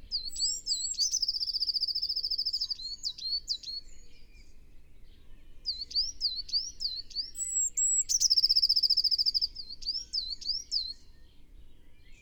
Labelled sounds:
Coal Tit (Periparus ater)
- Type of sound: song